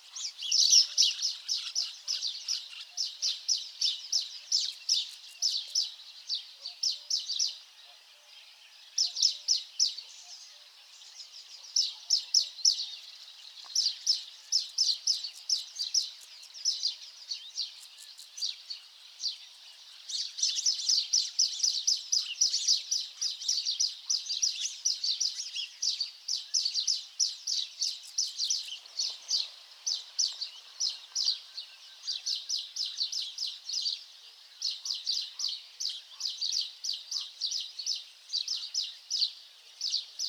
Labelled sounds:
Spanish Sparrow (Passer hispaniolensis)